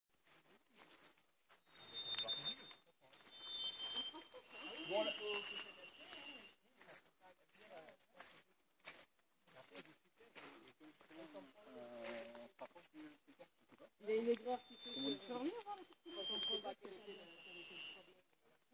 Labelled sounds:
Rufous-throated Solitaire (Myadestes genibarbis)
- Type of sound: song
- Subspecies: genibarbis
- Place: Fort-de-France, Martinique, France
- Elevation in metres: 70
- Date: 2016-02-22 10:38
- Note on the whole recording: Tropical forest canopy, rainy day, temperature 24°C approx. The bird was fallowing us for 15-20 minutes and singing non-stop